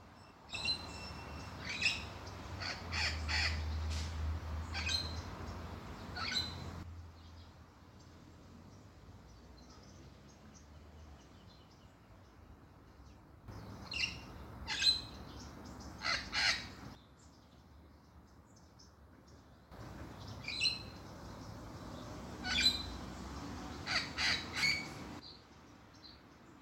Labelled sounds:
Lilac-crowned Amazon (Amazona finschi)
- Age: adult
- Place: Los Mochis, Ahome, Sinaloa, Mexico
- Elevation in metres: 10
- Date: 2020-12-08 07:30
- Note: Ejemplar adulto, observado perchado sobre un árbol , posiblemente un individuo escapado de cautiverio por la zona en la que se le observó y grabó, duró 10 minutos en la percha, posteriormente voló hacía otra zona